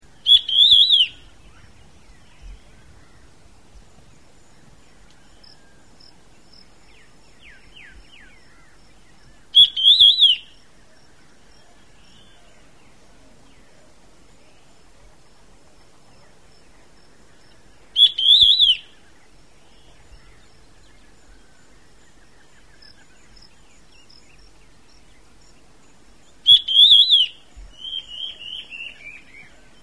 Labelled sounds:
Stripe-backed Antbird (Myrmorchilus strigilatus)
- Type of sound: female song, song
- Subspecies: suspicax
- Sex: male
- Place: Ibasiriri, Izozog, Santa Cruz, Bolivia
- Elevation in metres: 400
- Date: 1995-02-19 8:00
- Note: Between the village and the river. Green (in March, the rainy season), but with sandy soil